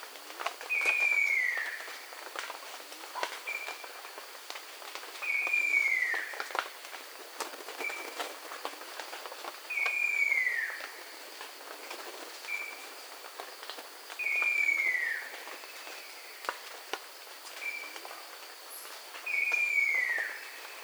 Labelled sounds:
Great Eared Nightjar (Lyncornis macrotis)
- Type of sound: flight call